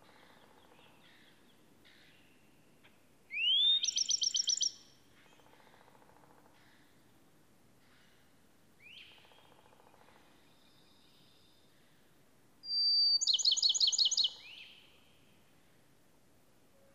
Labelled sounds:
Bachman's Sparrow (Peucaea aestivalis)
- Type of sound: song